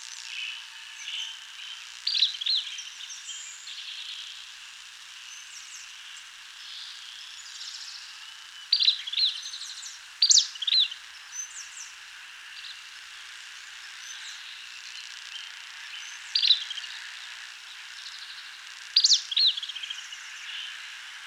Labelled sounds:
Buff-breasted Flycatcher (Empidonax fulvifrons)